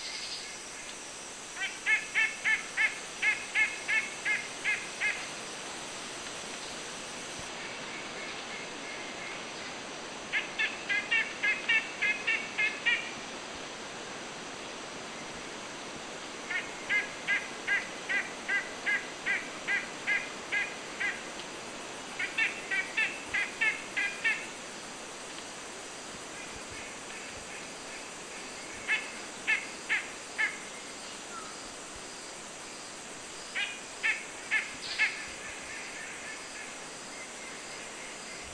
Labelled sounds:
White-throated Bulbul (Alophoixus flaveolus)
- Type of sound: call